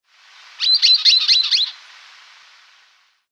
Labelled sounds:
Scimitar-billed Woodcreeper (Drymornis bridgesii)
- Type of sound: song
- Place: San Jose de Las Salinas, Cordoba, Argentina
- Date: 2007-03-06